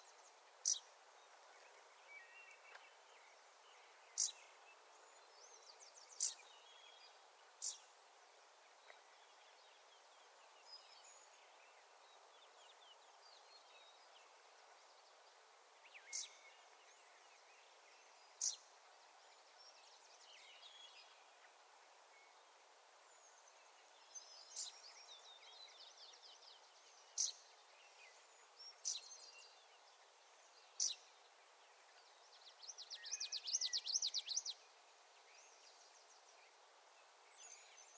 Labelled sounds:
Hooded Yellowthroat (Geothlypis nelsoni)
- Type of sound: call, song
- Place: Las Minas road, near Xalapa, Veracruz, Mexico
- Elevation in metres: 2323
- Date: 2010-06-23 7:34